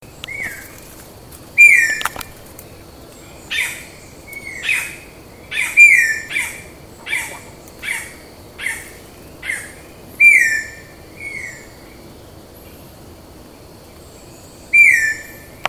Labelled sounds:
Spotted Wood Kingfisher (Actenoides lindsayi)
- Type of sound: song
- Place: Forest near Culasi Panay Island, Philippines
- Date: 2014-02-19 06:30
- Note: Male seen ..pair apparently duetting